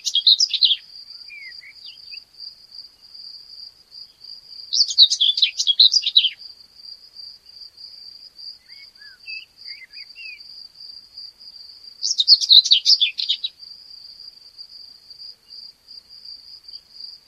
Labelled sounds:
Common Whitethroat (Curruca communis)
- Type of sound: song